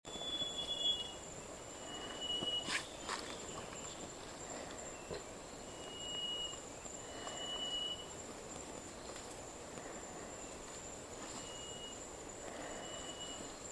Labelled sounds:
Crossley's Vanga (Mystacornis crossleyi)
- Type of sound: call
- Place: Chez Aroll, Masoala NP, Madagascar
- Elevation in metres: 200
- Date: 2013-11-09 17:30